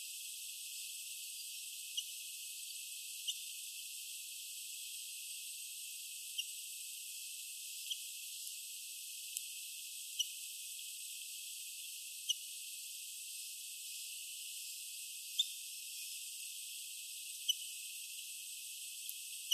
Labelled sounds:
Little Grebe (Tachybaptus ruficollis)
- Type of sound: call